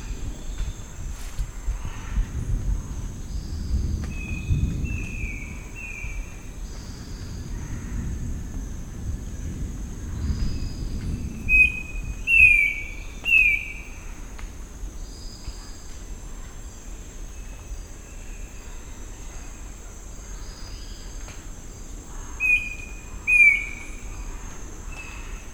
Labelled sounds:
Chestnut-backed Antbird (Poliocrania exsul)
- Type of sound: song